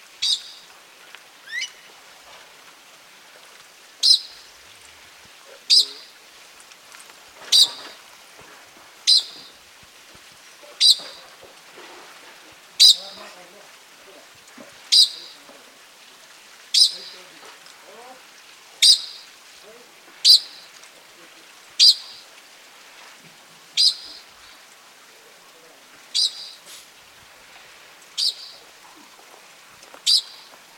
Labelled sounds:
Yellow-billed Blue Magpie (Urocissa flavirostris)
- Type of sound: call
- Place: Eaglenest WLS - Lama Camp, India
- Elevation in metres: 2300
- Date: 2017-03-07 07:30
- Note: Two birds up in tree and flying around, at forest edges around the camp